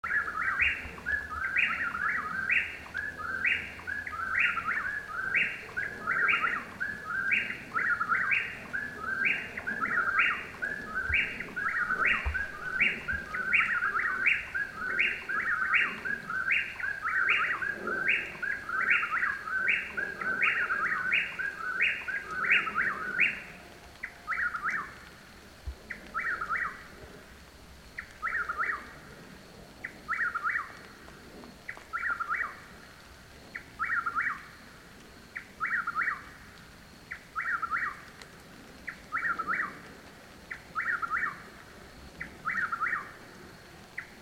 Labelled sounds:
Eastern Whip-poor-will (Antrostomus vociferus)
- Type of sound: call, song
- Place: Tillinghast Pond Management Area (near West Greenwich), Kent County, Rhode Island, United States
- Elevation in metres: 130
- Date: 2022-06-01 08:00
- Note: Several birds vocalizing simultaneously with Antrostomus carolinensis calling and singing in same area in close proximity